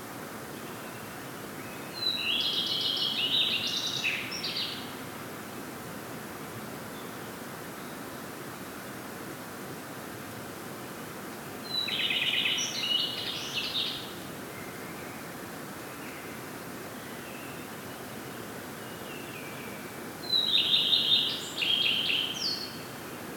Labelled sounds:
Common Redstart (Phoenicurus phoenicurus)
- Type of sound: song